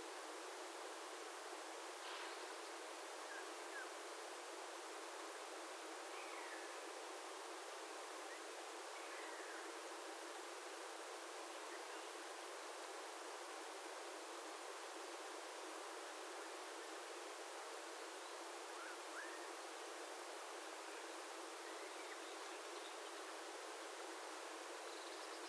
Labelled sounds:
Eurasian Jay (Garrulus glandarius)